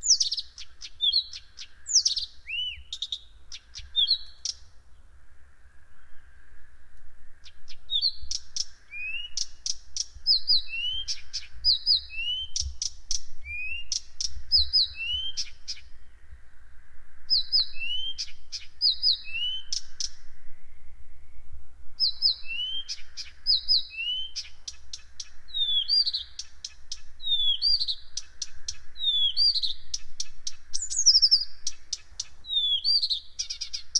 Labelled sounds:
Blyth's Reed Warbler (Acrocephalus dumetorum)